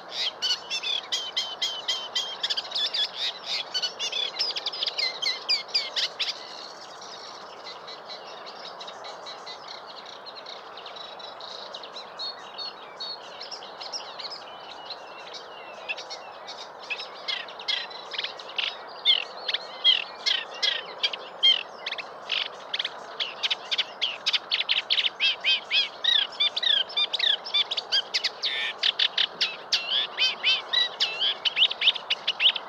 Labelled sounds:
Eurasian Reed Warbler (Acrocephalus scirpaceus)
- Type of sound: song